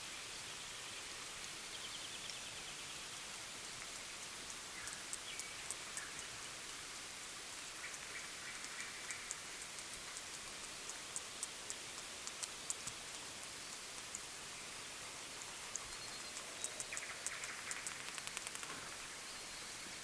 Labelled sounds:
Common Noctule (Nyctalus noctula)